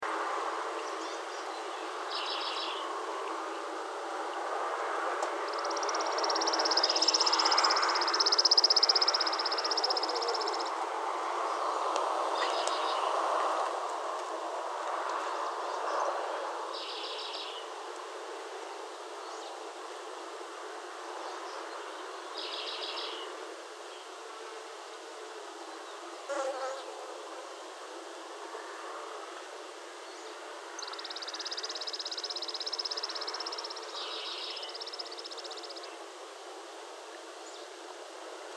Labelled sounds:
Cipo Canastero (Asthenes luizae)
- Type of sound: song
- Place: Santana do Riacho, Minas Gerais, Brazil
- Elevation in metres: 850
- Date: 2013-12-20 10:00